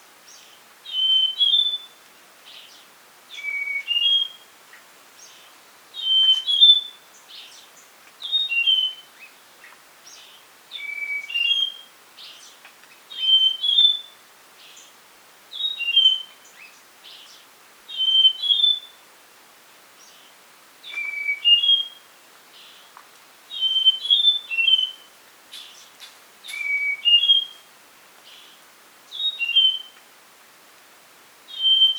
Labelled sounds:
Slaty-backed Nightingale-Thrush (Catharus fuscater)
- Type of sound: song